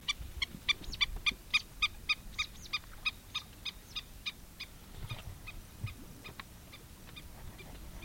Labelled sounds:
Black-tailed Godwit (Limosa limosa)
- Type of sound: alarm call, flight call
- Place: Mangalajodi, Khordha, Odisha, India
- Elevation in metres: 0
- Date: 2013-04-06 11:30